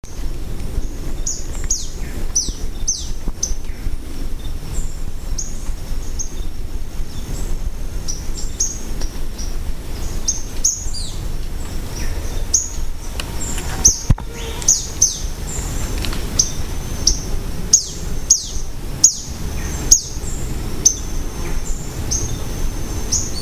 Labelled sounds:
Whiskered Myiobius (Myiobius barbatus)
- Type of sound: call
- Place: São Vicente Ferrer, São Vicente Ferrer, Pernambuco, Brazil
- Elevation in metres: 500
- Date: 2015-06-23 11:15